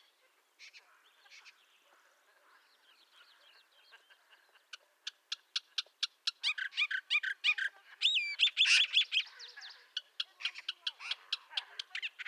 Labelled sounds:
Thick-billed Warbler (Arundinax aedon)
- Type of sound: song